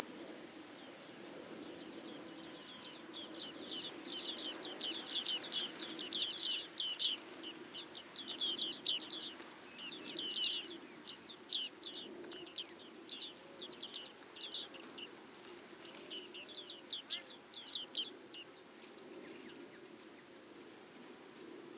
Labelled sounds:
Bearded Reedling (Panurus biarmicus)
- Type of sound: flight call
- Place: Carne, Wexford, County Wexford, Ireland
- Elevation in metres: 0
- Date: 2022-07-27 09:00